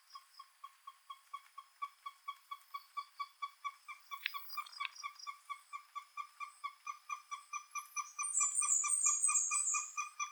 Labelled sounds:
Oriental Pied Hornbill (Anthracoceros albirostris)
- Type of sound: call